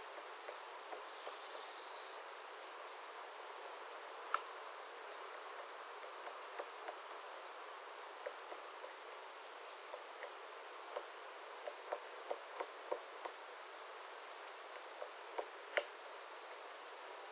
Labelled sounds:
Black Woodpecker (Dryocopus martius)
- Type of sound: call